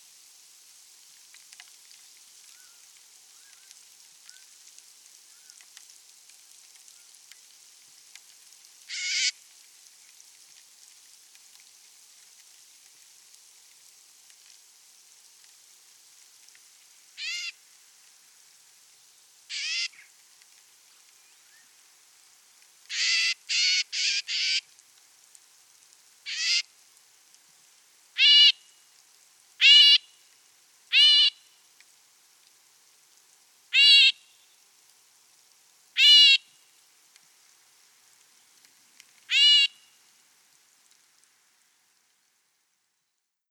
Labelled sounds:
Great Grey Shrike (Lanius excubitor)
- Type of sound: song